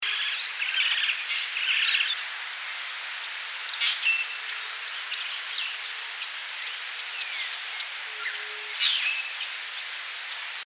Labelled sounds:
Golden-crowned Emerald (Cynanthus auriceps)
- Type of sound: flight call
- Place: Copala, Concordia, Sinaloa, Mexico
- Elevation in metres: 550
- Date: 2015-04-16 08:38